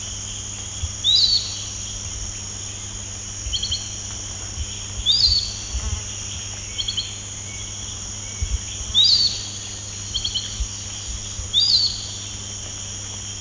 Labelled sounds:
Piratic Flycatcher (Legatus leucophaius)
- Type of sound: song
- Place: Cocha Cashu Biological Station, Manu National Park, Peru
- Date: 2001-09-04 10:00
- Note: song. Habitat: Evergreen lowland forest, Flood plain forest. Ref: CC5b284